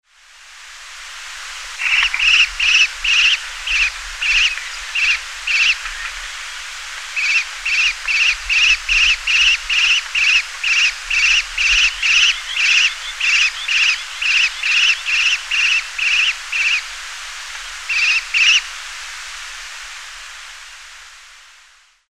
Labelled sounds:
American Kestrel (Falco sparverius)
- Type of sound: song
- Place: PN Lago Puelo, Chubut, Argentina
- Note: juvenil From Bird Sounds of Southern South America by Lopez-Lanus (2008)